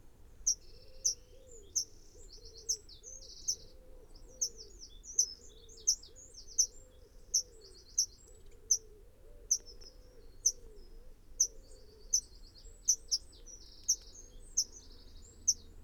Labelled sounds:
Yellowhammer (Emberiza citrinella)
- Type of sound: call
- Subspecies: citrinella
- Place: Ryedale District, (near West Lutton), North Yorkshire, England, United Kingdom
- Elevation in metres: 90
- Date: 2019-08-05 07:36